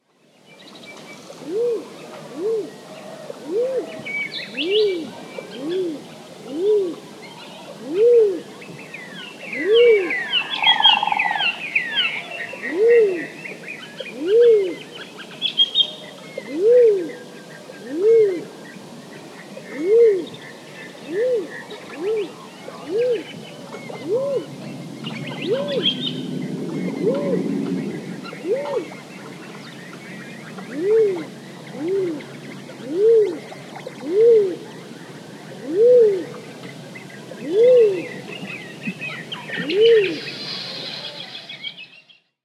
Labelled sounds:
Crested Pigeon (Ocyphaps lophotes)
- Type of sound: song
- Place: Tibooburra, New South Wales, Australia
- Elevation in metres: 170
- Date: 2016-09-06 08:00